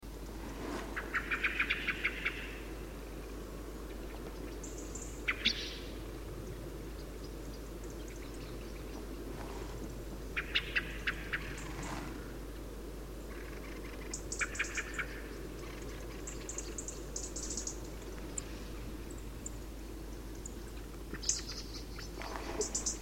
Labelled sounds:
Common Blackbird (Turdus merula)
- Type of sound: alarm call, call
- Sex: male
- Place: Brénod, Ain, Auvergne-Rhône-Alpes, France
- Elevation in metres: 950
- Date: 2018-10-13 07:30